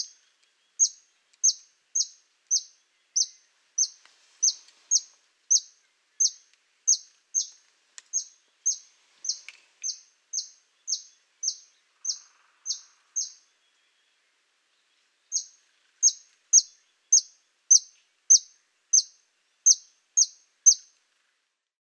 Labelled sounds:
Yellow-bellied Fantail (Chelidorhynx hypoxanthus)
- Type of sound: call